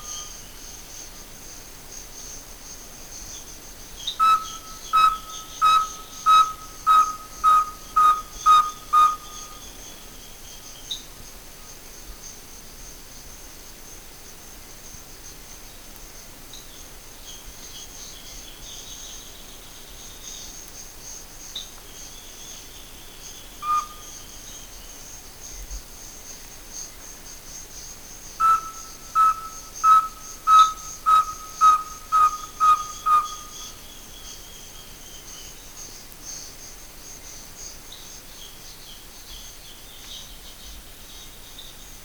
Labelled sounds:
Rusty-belted Tapaculo (Liosceles thoracicus)